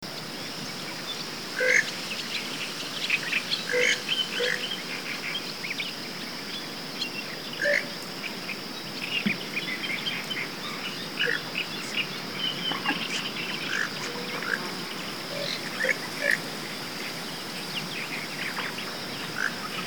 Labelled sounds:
Western Swamphen (Porphyrio porphyrio)
- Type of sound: begging call, call
- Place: Sierra de Huelva (near Corteconcepción), Huelva, Andalusia, Spain
- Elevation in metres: 340
- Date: 1994-05-10 21:00